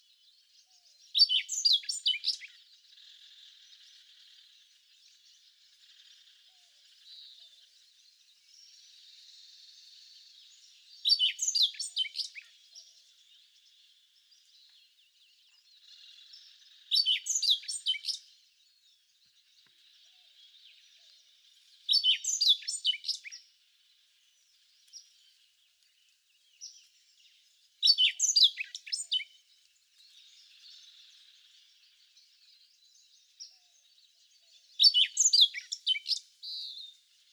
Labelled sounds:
Orange-billed Nightingale-Thrush (Catharus aurantiirostris)
- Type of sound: song